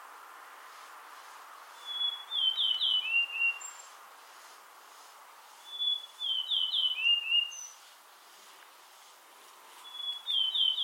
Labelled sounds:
Brown Scrub Robin (Cercotrichas signata)
- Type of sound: song
- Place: Grahamstown, Western District, Eastern Cape, South Africa
- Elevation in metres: 320
- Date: 2016-05-10 15:00
- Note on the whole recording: Bird calling from a tree in a small forest